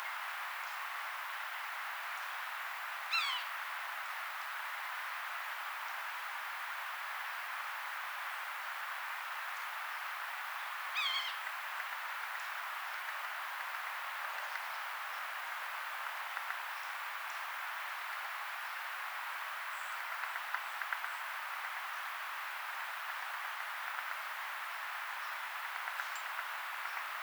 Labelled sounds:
Yellow-bellied Sapsucker (Sphyrapicus varius)
- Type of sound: call, drumming
- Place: Heiskell Hollow Trail, Shenandoah NP, Page County, Virginia, United States
- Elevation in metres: 260
- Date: 2024-01-19 15:01